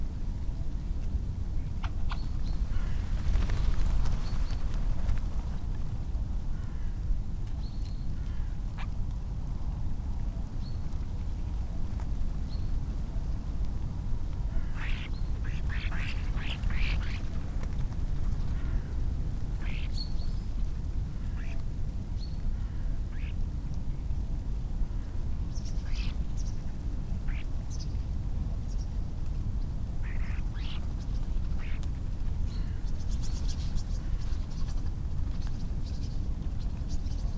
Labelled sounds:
Common Starling (Sturnus vulgaris)
- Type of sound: call, flight call, wing beats
- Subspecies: vulgaris
- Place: Ryedale District (near West Lutton), North Yorkshire, England, United Kingdom
- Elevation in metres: 130
- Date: 2022-12-28 08:46